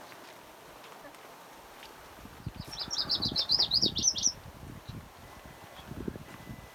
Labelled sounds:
Virginia's Warbler (Leiothlypis virginiae)
- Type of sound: song
- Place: Black Canyon of the Gunnison NP, United States
- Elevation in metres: 1700
- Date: 2019-06-14 15:06